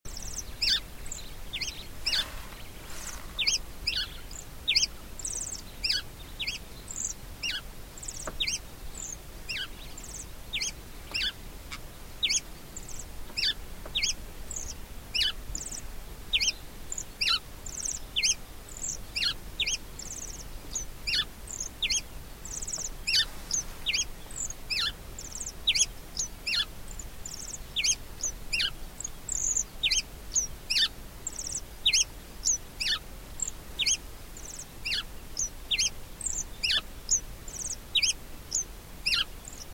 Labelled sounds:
Cape Sparrow (Passer melanurus)
- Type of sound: song
- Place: Graaff-Reinet, Western District, Eastern Cape, South Africa
- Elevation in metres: 1300
- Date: 2016-07-24 15:00